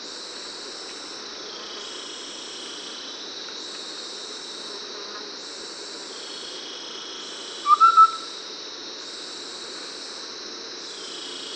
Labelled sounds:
Streak-breasted Scimitar Babbler (Pomatorhinus ruficollis)
- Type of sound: call